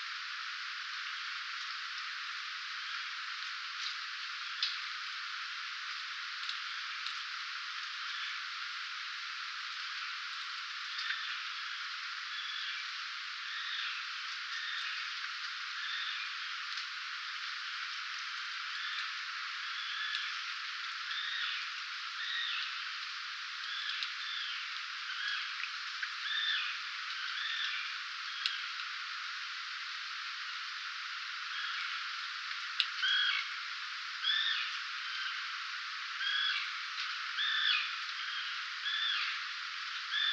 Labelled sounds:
Common Tern (Sterna hirundo)